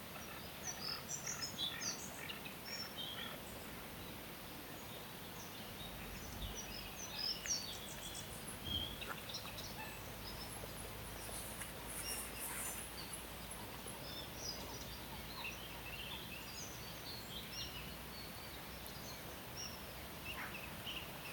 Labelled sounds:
Semicollared Flycatcher (Ficedula semitorquata)
- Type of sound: call, song
- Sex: male
- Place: Vranjina, Golubovci Urban Municipality, Podgorica Municipality, Montenegro
- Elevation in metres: 10
- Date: 2022-04-22 06:30